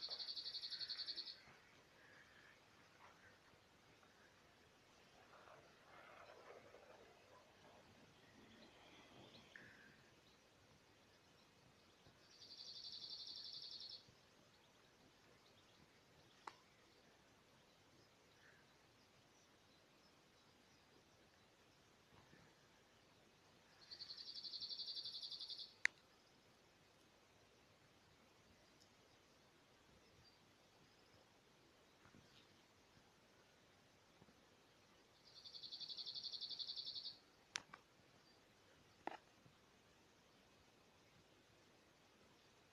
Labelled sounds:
Cirl Bunting (Emberiza cirlus)
- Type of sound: song